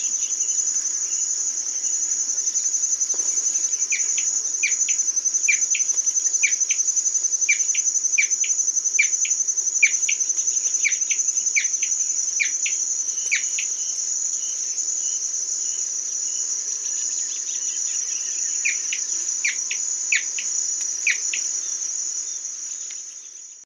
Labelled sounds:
Marsh Antwren (Formicivora acutirostris)
- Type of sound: song